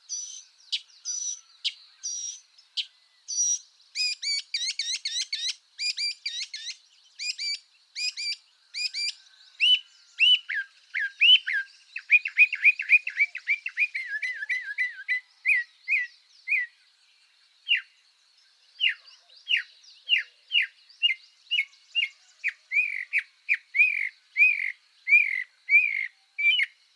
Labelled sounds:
Northern Mockingbird (Mimus polyglottos)